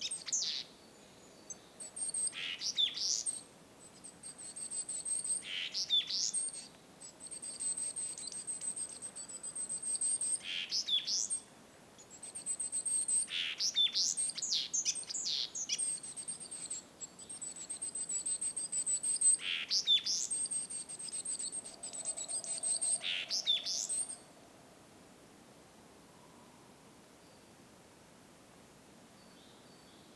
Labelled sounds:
Willow Tit (Poecile montanus)